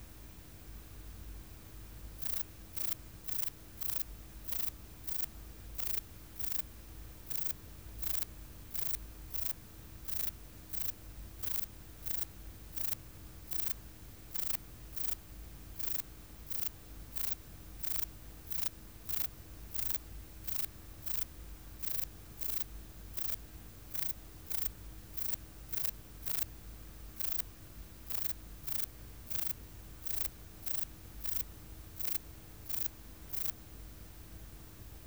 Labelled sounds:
Rhacocleis neglecta
- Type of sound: calling song
- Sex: male
- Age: adult
- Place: Mt. Sibillini, Pan ob. Bologna, Italy
- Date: 1989-09-10
- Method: studio recording
- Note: Filename: ptne8904_125.wav; tape no.: R89-5; in Droso-Roehrchen aufgenommen